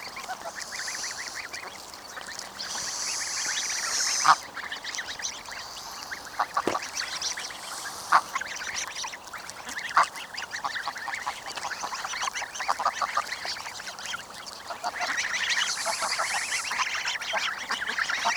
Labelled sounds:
Greylag Goose (Anser anser)
- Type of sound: alarm call, begging call
- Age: juvenile
- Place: Blönduós, Northwestern Region, Iceland
- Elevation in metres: 0
- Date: 2018-07-25 10:00